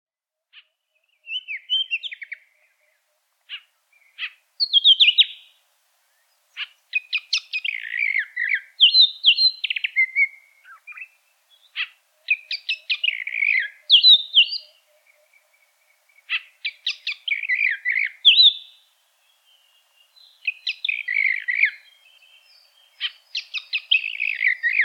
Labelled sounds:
Chestnut-vented Warbler (Curruca subcoerulea)
- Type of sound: call
- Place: JB Marks Local Municipality (near Buffelsvallei), Southern DC, North West, South Africa
- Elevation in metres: 1500
- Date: 2021-09-29 07:00